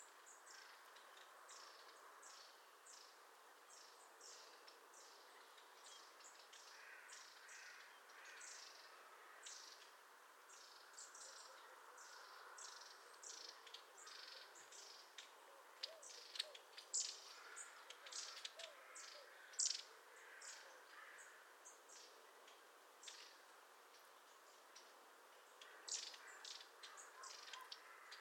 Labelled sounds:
Long-tailed Tit (Aegithalos caudatus)
- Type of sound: call
- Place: Brunehaut, Hainaut, Wallonie, Belgium
- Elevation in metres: 20
- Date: 2021-01-01 15:00